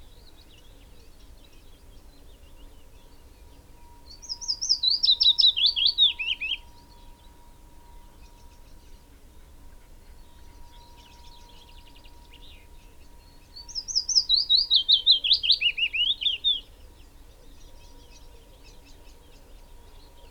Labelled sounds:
Willow Warbler (Phylloscopus trochilus)
- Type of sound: song